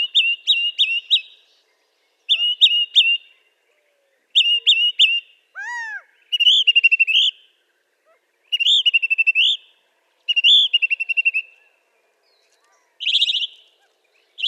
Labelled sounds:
Northern Mockingbird (Mimus polyglottos)
- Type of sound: song